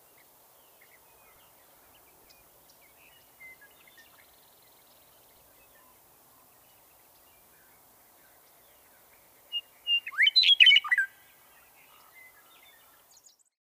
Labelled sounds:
Western Meadowlark (Sturnella neglecta)
- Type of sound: song